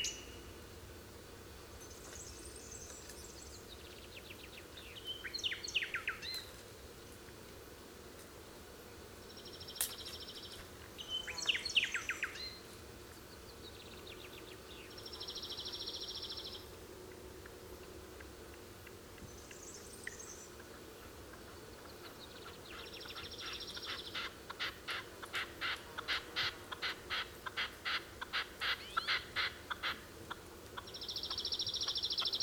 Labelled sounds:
Red-legged Partridge (Alectoris rufa)
- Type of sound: song